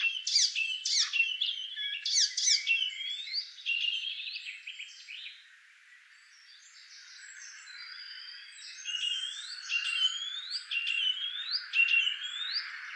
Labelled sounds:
Icterine Warbler (Hippolais icterina)
- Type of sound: song
- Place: Neustadt bei Coburg, Oberfranken, Bayern, Germany
- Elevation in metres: 340
- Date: 2022-06-06 10:00